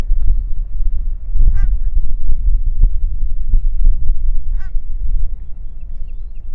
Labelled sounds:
Cackling Goose (Branta hutchinsii)
- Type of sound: call
- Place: Bethel, AK, United States
- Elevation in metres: 300
- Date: 2011-05-16 20:38
- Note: Possible taverneri?